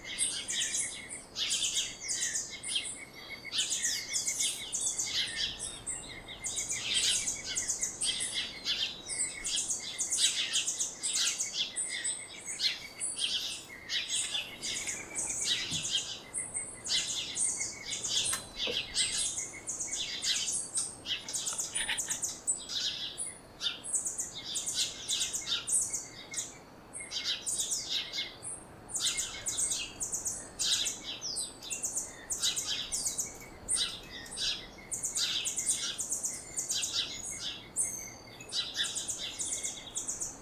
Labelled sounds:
Glittering-throated Emerald (Chionomesa fimbriata)
- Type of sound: song